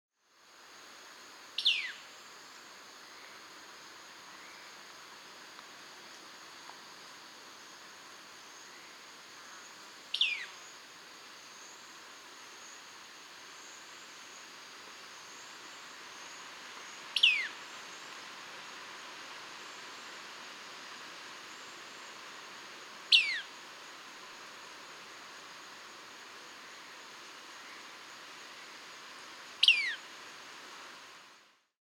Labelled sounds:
Golden-headed Manakin (Ceratopipra erythrocephala)
- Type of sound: call
- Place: Brownsberg, Brokopondo, Suriname
- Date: 2014-03-20 11:00